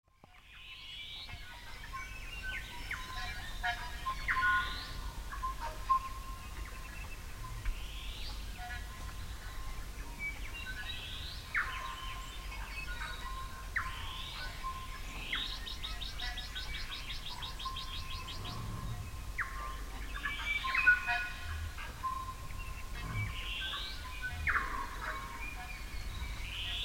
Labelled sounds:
Pacific Long-tailed Cuckoo (Urodynamis taitensis)
- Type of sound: call
- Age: adult
- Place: Blue Lakes Holiday Park, Rotorua District, Bay of Plenty, New Zealand
- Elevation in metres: 440
- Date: 2021-01-16 04:00
- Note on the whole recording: Very early morning recording at the Blue Lakes Top 10 Holiday Park, still quite dark with very little daylight. The bellbirds, tui and long tailed cuckoo all competing for audio space. At one pint a morepork was heard calli too